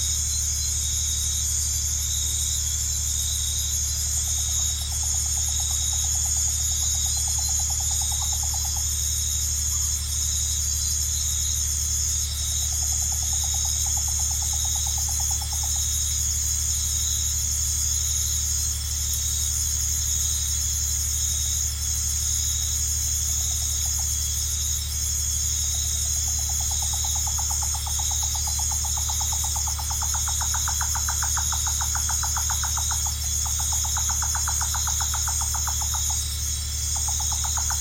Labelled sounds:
Swamp Nightjar (Caprimulgus natalensis)